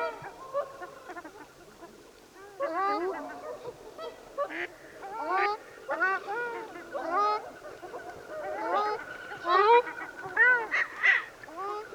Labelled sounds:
Ruddy Shelduck (Tadorna ferruginea)